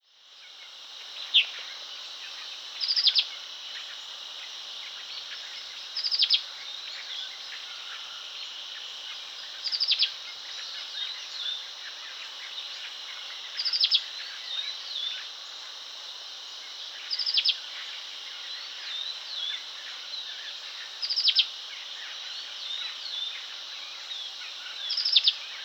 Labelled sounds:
Whiskered Yuhina (Yuhina flavicollis)
- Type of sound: song
- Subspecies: flavicollis
- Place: Kalsee Eco-Lodge, Annapurna, Pokhara, Nepal
- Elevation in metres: 1900
- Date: 2023-10-29 14:03